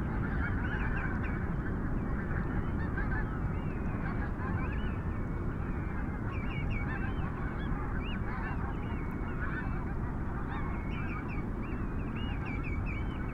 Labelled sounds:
Pink-footed Goose (Anser brachyrhynchus)